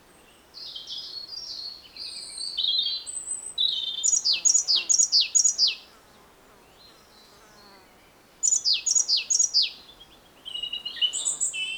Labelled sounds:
African Blue Tit (Cyanistes teneriffae)
- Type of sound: song